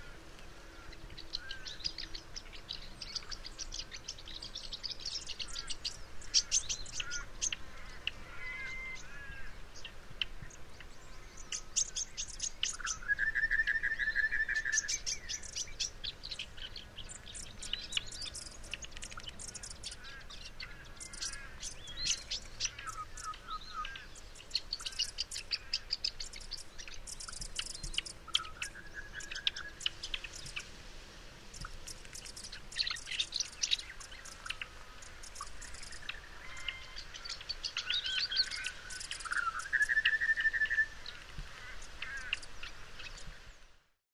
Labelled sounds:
Spiny-cheeked Honeyeater (Acanthagenys rufogularis)
- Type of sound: song